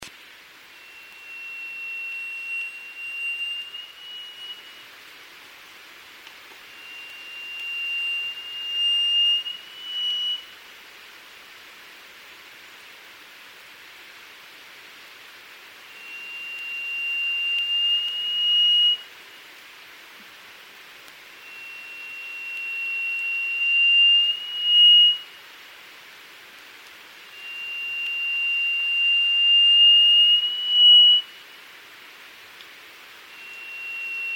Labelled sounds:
Black-and-gold Cotinga (Lipaugus ater)
- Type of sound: song
- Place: Itatiaia National Park. Agulhas Negras road, Brazil
- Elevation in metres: 2100
- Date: 2004-07-04 10:25